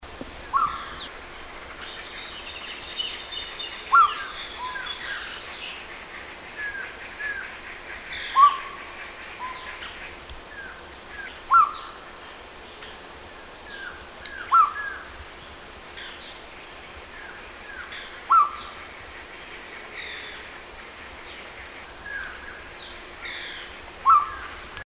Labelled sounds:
Blue-throated Motmot (Aspatha gularis)
- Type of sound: song
- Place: Finca El Pilar, San Cristobal El Bajo, Sacatepequez, Guatemala
- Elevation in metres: 1700
- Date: 2013-03-04 08:30
- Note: One of two birds seen briefly in flight through the canopy as they moved around territory. After playback of XC125621, which seemed to make no difference what so ever. Bird never moved or varied it's position or rate of song. Two birds in this cut, one deeper in the forest from where we were